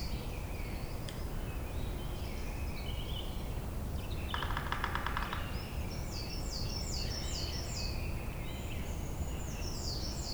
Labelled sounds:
Great Spotted Woodpecker (Dendrocopos major)